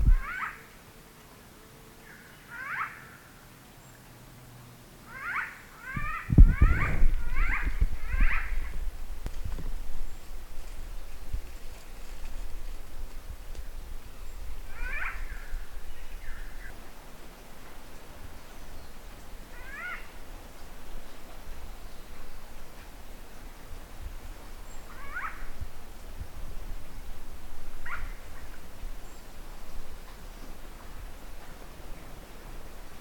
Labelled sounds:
MacGregor's Bowerbird (Amblyornis macgregoriae)
- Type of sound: song
- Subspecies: germana
- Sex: male
- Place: Madang Province, Papua New Guinea
- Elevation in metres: 2500
- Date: 2016-05-11 09:30
- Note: Local guides directed me to the active bower where this recording was made. The bower was somewhat in disarray but the male visited it three times during my recordings. One mimic is that of a small hunting dog which had barked the night before my visit to the bower